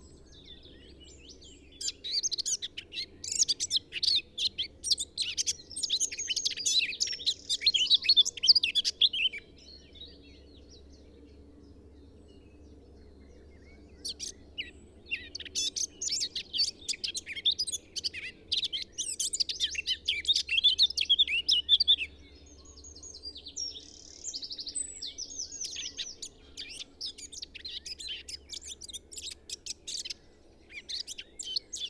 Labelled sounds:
Eurasian Blackcap (Sylvia atricapilla)
- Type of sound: song